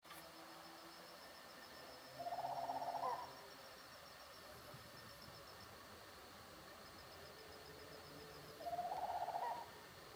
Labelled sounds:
Tropical Screech Owl (Megascops choliba)
- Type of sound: song
- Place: Fusagasugá, Cundinamarca, Barrio Manila, Colombia
- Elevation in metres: 1700
- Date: 2022-09-23 23:03